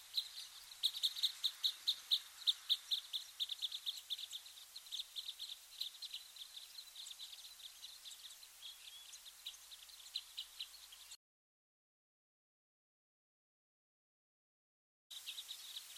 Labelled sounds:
Red Crossbill (Loxia curvirostra)